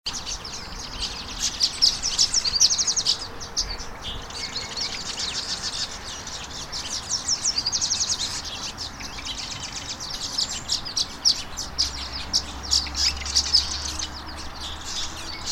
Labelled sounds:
Violet-green Swallow (Tachycineta thalassina)
- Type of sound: call
- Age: nestling
- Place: Swan Lake, Victoria, Vancouver Island, BC, Canada
- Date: 2012-07-11 06:01